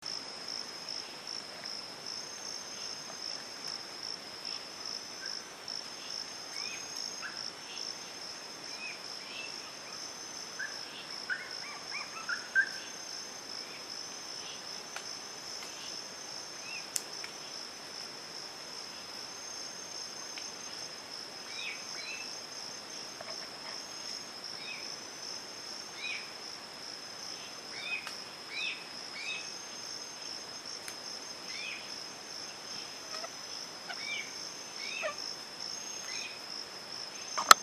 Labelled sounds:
Short-tailed Nighthawk (Lurocalis semitorquatus)
- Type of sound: call
- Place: Porto Estrela, Mato Grosso, Brazil
- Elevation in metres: 230
- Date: 2017-03-05 05:30